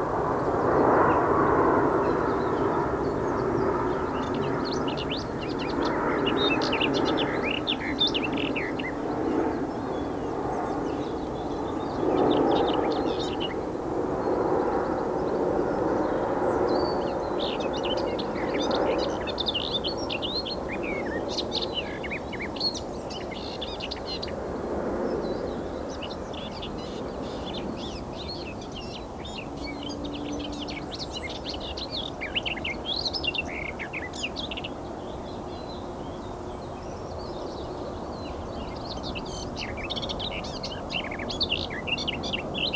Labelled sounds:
Garden Warbler (Sylvia borin)
- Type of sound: song